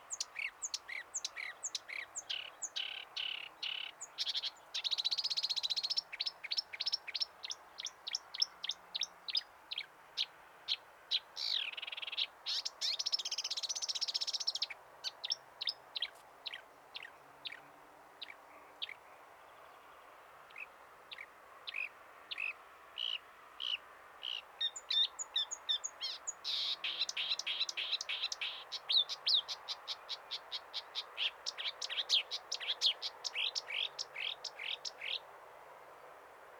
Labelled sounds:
Marsh Warbler (Acrocephalus palustris)
- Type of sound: song